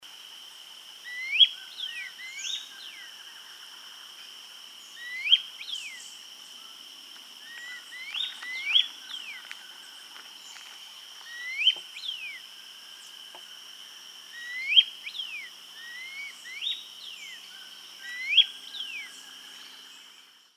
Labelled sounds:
Pale-bellied Mourner (Rhytipterna immunda)
- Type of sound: call
- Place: Porto Grande, AP. Campina south of town, Brazil
- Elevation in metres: 60
- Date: 2000-12-05 7:50
- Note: Campina. 2 birds